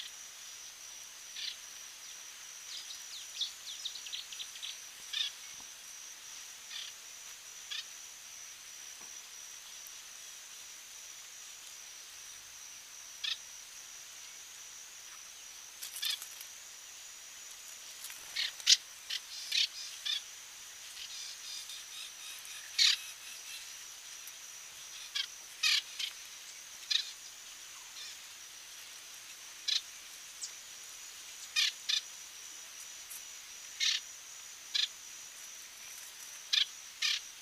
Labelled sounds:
Eurasian Reed Warbler (Acrocephalus scirpaceus)
- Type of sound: call